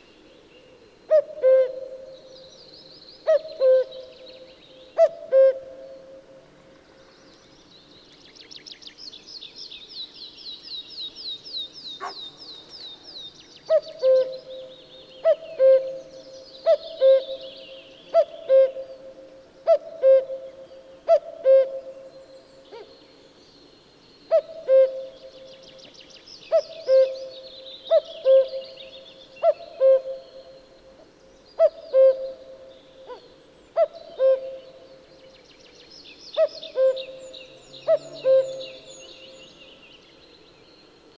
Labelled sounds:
Common Cuckoo (Cuculus canorus)